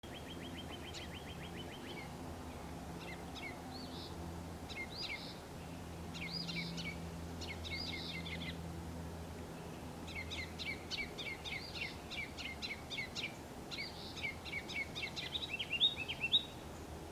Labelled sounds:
Ruby-crowned Kinglet (Corthylio calendula)
- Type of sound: call, song
- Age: adult
- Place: Salt Springs Rd, Syracuse, Onondaga County, New York, United States
- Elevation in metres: 190
- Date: 2020-04-25 09:00
- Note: Recurring individual that spends a great deal of time in the cedar tree in the yard